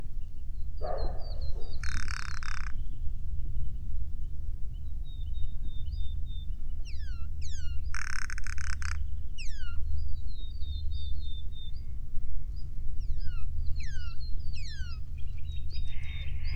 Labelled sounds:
Spotted Nutcracker (Nucifraga caryocatactes)
- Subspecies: macrorhynchos
- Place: Bogdain Khid, Bayanzu'rx, Ulaanbaatar, Mongolia
- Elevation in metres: 1900
- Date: 2023-05-22 06:46